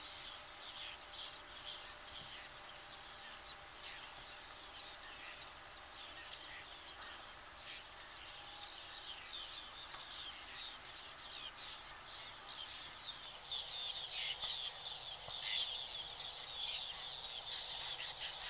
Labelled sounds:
Yellow-crowned Bishop (Euplectes afer)